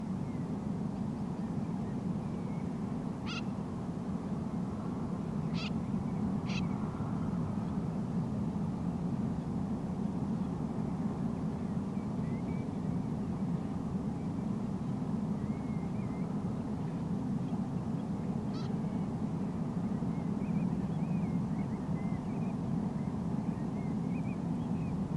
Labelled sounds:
Common Snipe (Gallinago gallinago)
- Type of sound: call, nocturnal flight call, squeaky calls
- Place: Ballyvoge, Cork, County Cork, Ireland
- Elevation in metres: 50
- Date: 2022-03-11 02:30